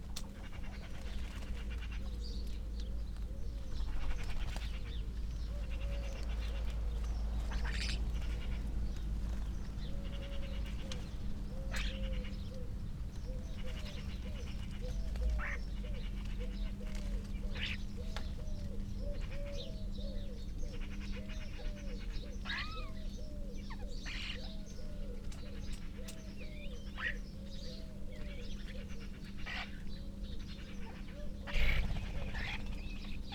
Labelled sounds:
Common Starling (Sturnus vulgaris)